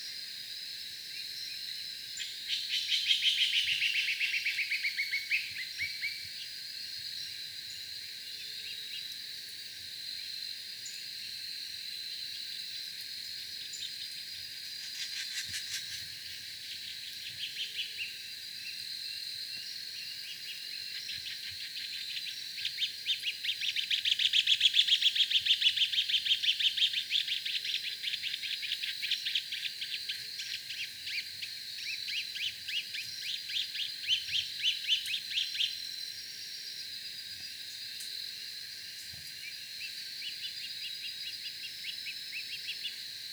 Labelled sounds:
Planalto Woodcreeper (Dendrocolaptes platyrostris)
- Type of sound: song
- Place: Carlos Chagas, Minas Gerais, Brazil
- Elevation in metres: 280
- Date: 2019-08-23 05:30
- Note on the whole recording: FCF 2736